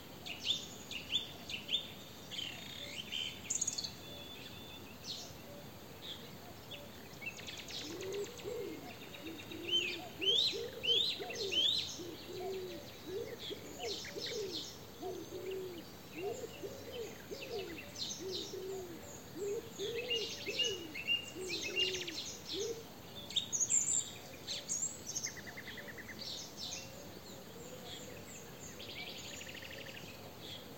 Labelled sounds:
Song Thrush (Turdus philomelos)
- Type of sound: song